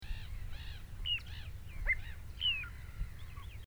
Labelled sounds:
Little Ringed Plover (Charadrius dubius)
- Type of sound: call
- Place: Frampton Marsh, Lincolnshire, United Kingdom
- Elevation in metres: 10
- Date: 2021-07-21 06:30
- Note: Calls from birds on dried muddy area